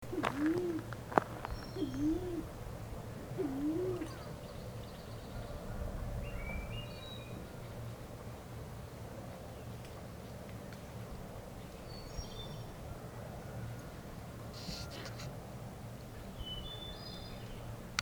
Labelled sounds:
Band-tailed Pigeon (Patagioenas fasciata)
- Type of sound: song
- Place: Montaña de Izopo, Francisco Morazán, Honduras
- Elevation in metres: 1600
- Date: 2016-06-22 15:30